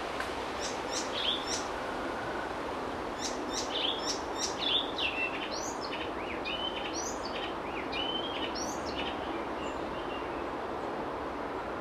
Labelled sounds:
Icterine Warbler (Hippolais icterina)
- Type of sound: song